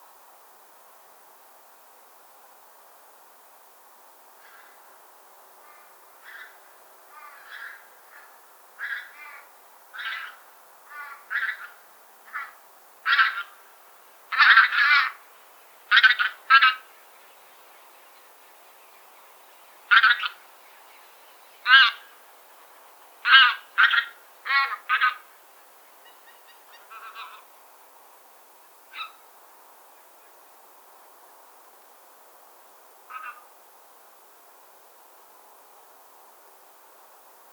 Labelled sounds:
Tundra Bean Goose (Anser serrirostris)
- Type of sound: flight call, nocturnal flight call
- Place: Arnhem, Arnhem, Gelderland, Netherlands
- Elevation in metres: 10
- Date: 2019-10-30 23:01